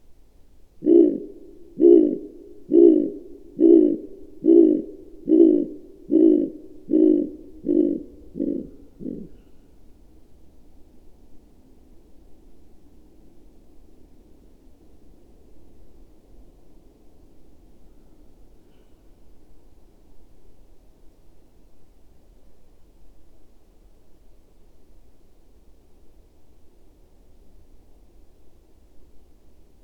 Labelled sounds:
Great Grey Owl (Strix nebulosa)
- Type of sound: song